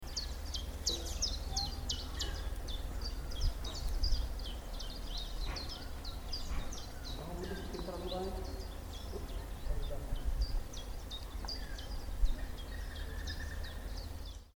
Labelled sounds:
Common Chiffchaff (Phylloscopus collybita)
- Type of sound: song
- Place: Desta Mender, Ethiopia
- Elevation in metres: 2620
- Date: 2010-12-06 10:00
- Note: song by several wintering birds